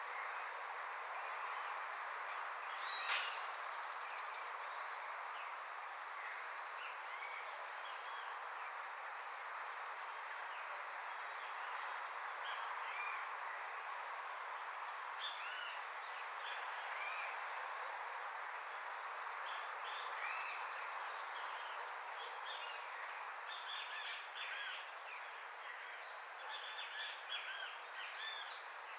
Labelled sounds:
Arrowhead Piculet (Picumnus minutissimus)
- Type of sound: song
- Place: Stichting Fun Karting, Joh. Mungrastraat #4, Paramaribo, Paramaribo District, Suriname
- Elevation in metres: 0
- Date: 2012-11-24 08:22